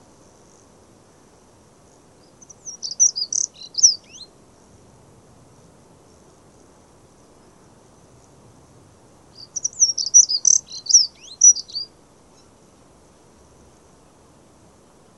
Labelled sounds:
Dunnock (Prunella modularis)
- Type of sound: imitation, song, mimicry/imitation
- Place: Cahore Marsh, Ireland
- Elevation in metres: 0
- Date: 2022-04-24 19:00